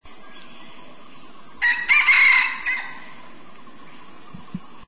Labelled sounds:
Red Junglefowl (Gallus gallus)
- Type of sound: song
- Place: Khao Yai National Park, Nakhon Ratchasima, Thailand